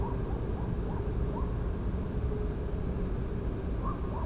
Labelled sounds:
Chipping Sparrow (Spizella passerina)
- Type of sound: nocturnal flight call
- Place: Township Of Cavan Monaghan (near Millbrook), Peterborough County, Ontario, Canada
- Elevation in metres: 260
- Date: 2022-10-21 22:30
- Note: 96 ms, 6 - 8.5 kHz